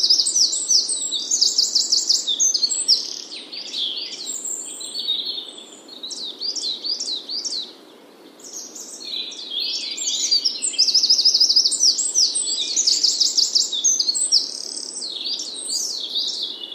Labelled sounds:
Eurasian Wren (Troglodytes troglodytes)
- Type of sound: song